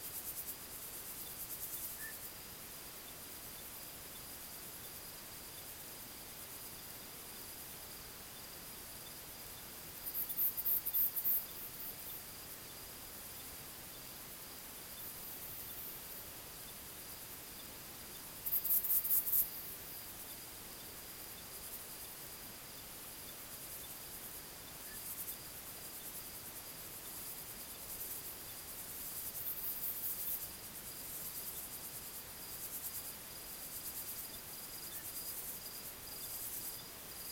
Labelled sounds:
Grey Heron (Ardea cinerea)
- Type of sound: nocturnal flight call
- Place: EIN Alta Garrotxa - Coll de Malrem, Spain
- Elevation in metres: 1100
- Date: 2020-08-14 23:30